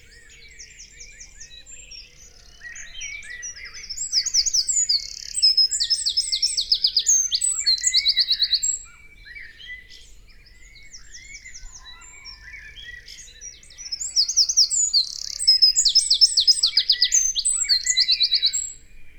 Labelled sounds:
Eurasian Wren (Troglodytes troglodytes)
- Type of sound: song